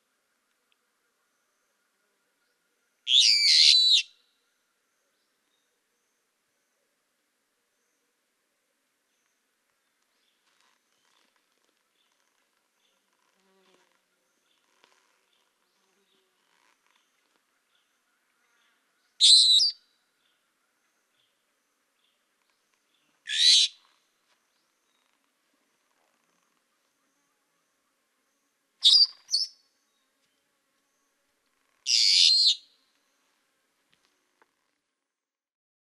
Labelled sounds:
Red-bellied Parrot (Poicephalus rufiventris)
- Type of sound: call